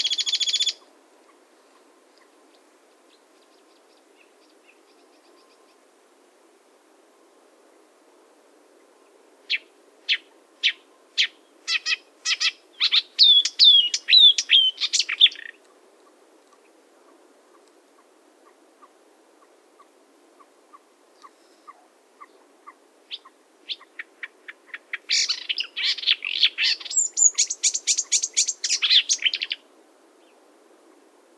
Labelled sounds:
Marsh Warbler (Acrocephalus palustris)
- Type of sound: song